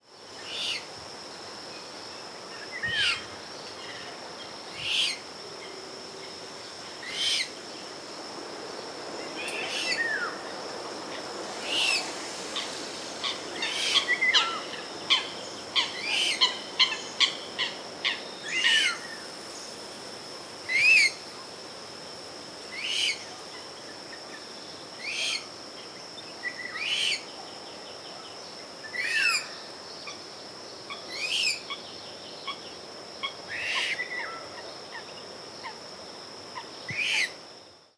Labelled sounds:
Eurasian Coot (Fulica atra)
- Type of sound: call
- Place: Lagoa da Aldeia Nova, Vila Real de Santo António, Faro, Portugal
- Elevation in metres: 0
- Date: 2022-06-18 07:24